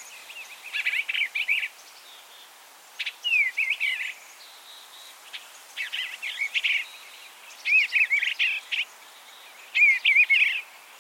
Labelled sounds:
Eastern Bluebird (Sialia sialis)
- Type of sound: song